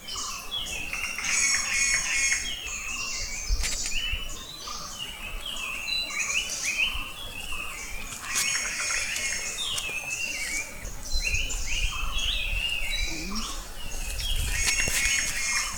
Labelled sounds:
White-bellied Treepie (Dendrocitta leucogastra)
- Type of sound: call
- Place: Sairandhri, Silent Valley NP, Palakkad, Kerala, India
- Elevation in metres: 1000
- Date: 2015-12-08 10:34